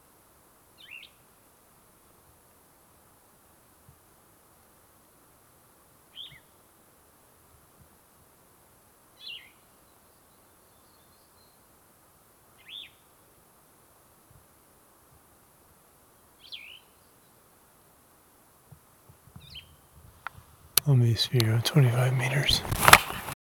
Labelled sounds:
Plumbeous Vireo (Vireo plumbeus)
- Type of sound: song